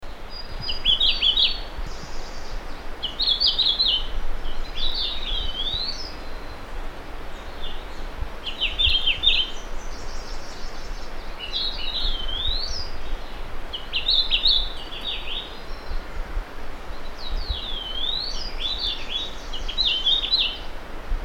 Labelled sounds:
Bianchi's Warbler (Phylloscopus valentini)
- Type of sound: song
- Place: Labahe National Nature Reserve, China
- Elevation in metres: 2700
- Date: 2012-06-06 07:30